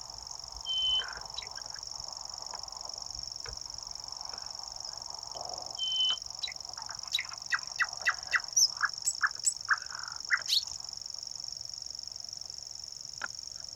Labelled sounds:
Thrush Nightingale (Luscinia luscinia)
- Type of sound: song